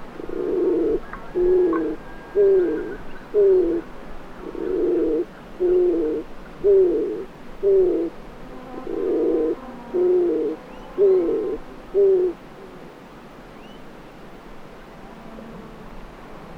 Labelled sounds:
Dusky Turtle Dove (Streptopelia lugens)
- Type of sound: song